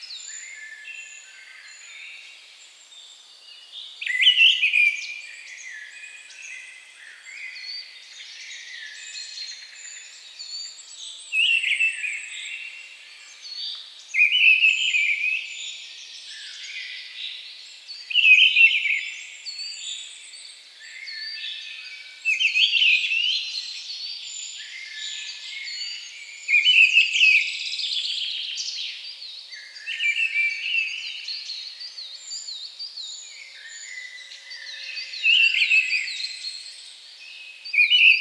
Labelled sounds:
Mistle Thrush (Turdus viscivorus)
- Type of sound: song